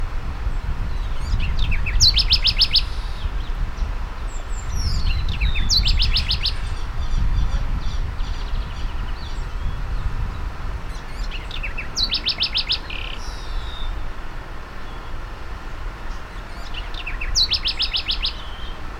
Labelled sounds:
House Wren (Troglodytes aedon)
- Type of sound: song
- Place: Parque La Florida, Colombia
- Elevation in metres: 2600
- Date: 2016-01-30 08:30